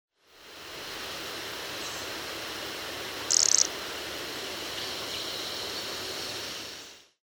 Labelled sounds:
Mistle Thrush (Turdus viscivorus)
- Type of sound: flight call
- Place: RMVC Alouette (near Rilland), Reimerswaal, Zeeland, Netherlands
- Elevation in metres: 10
- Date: 2020-10-14 10:30